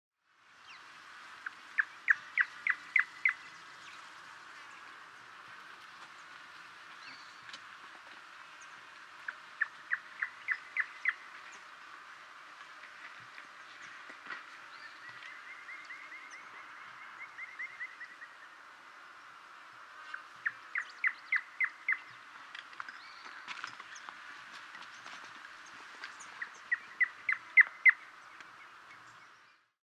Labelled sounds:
Sandy Gallito (Teledromas fuscus)
- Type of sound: song
- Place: West of Amaicha del Valle, Tucuman, Argentina
- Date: 2013-10-13 13:00